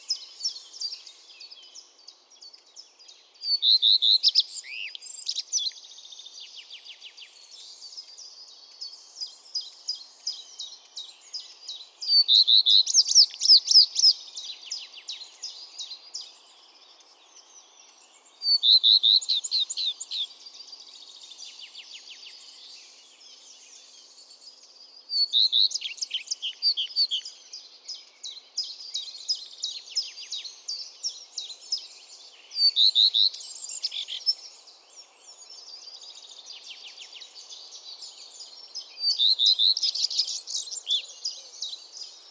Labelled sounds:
Common Redstart (Phoenicurus phoenicurus)
- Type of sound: song